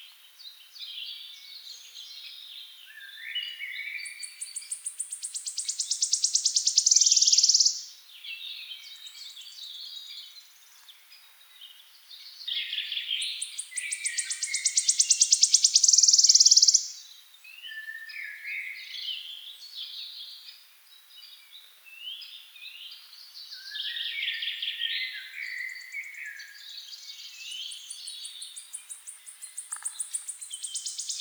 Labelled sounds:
Wood Warbler (Phylloscopus sibilatrix)